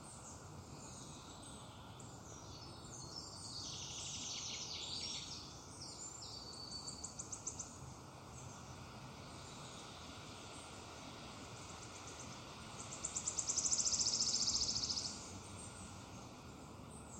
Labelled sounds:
Wood Warbler (Phylloscopus sibilatrix)
- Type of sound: song